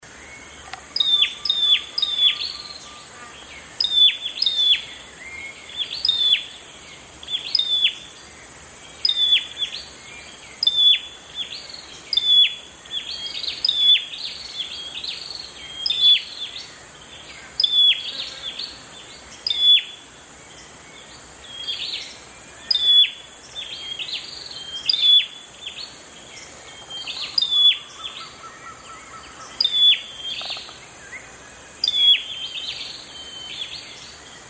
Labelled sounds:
Yellow-bellied Prinia (Prinia flaviventris)
- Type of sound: alarm call
- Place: KSNP; Kuala Selangor, Selangor, Malaysia
- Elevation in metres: 10
- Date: 2015-12-15 10:30